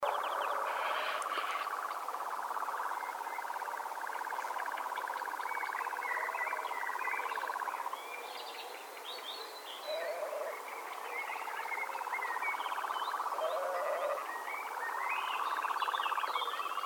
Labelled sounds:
European Nightjar (Caprimulgus europaeus)
- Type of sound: song
- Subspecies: europaeus
- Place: Kelling Heath, Norfolk, England, United Kingdom
- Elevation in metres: 80
- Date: 2021-06-09 21:31